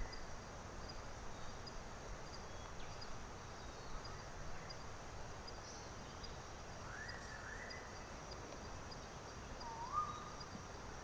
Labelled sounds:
Pacific Koel (Eudynamys orientalis)
- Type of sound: song